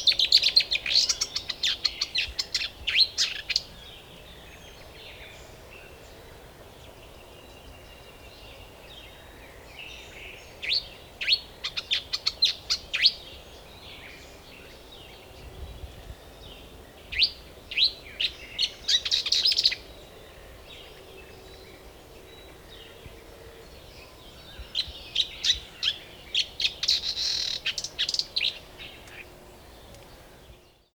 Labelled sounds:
Marsh Warbler (Acrocephalus palustris)
- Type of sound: song